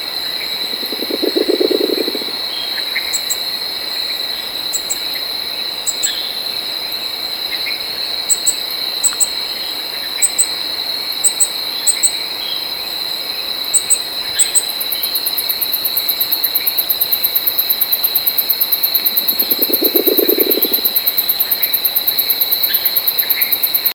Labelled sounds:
Band-bellied Owl (Pulsatrix melanota)
- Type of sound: call